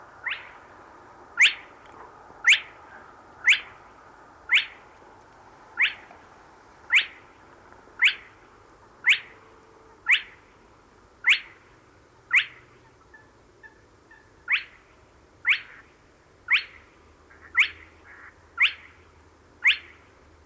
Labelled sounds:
Spotted Crake (Porzana porzana)
- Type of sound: song
- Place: Baston Fen, South Kesteven District, Lincolnshire, England, United Kingdom
- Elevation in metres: 0
- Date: 2012-05-16 21:30